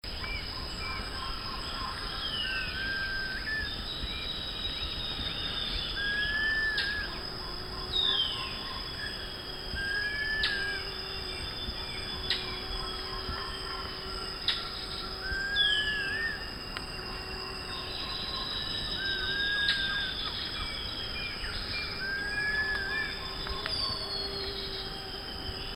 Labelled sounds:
Rufous-tailed Flatbill (Ramphotrigon ruficauda)
- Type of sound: song
- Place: Machadinho d'Oeste, Rondônia, Brazil
- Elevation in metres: 120
- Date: 2014-01-28 11:00